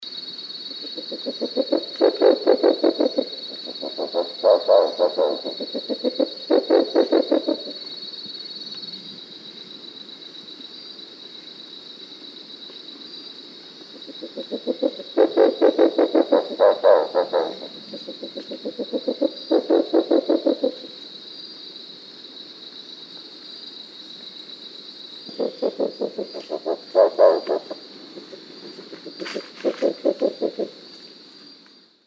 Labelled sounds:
Rusty-barred Owl (Strix hylophila)
- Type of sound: duet, song
- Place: Intervales State Park. Residential area, Brazil
- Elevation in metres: 830
- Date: 2004-04-07 05:53
- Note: Casa de Pesquisa. Edge of secondary montane forest. Pair